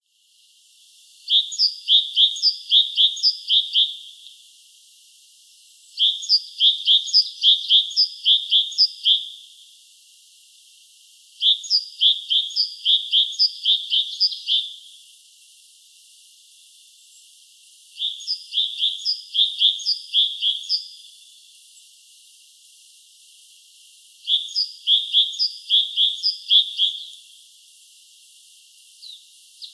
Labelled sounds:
Great Tit (Parus major)
- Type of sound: song
- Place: Riesewohld 4, Dithmarschen, Schleswig-Holstein, Germany
- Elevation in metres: 50
- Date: 2013-04-11 14:45